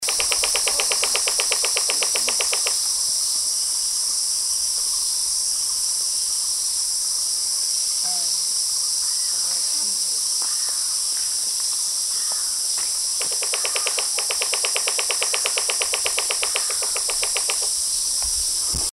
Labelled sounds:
Speckled Piculet (Picumnus innominatus)
- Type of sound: drumming
- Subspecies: malayorum
- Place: Kaeng Krachan National Park, KM 26-29, Phetchaburi, Thailand
- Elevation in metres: 725
- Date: 2012-01-25
- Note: responce to playback of XC94313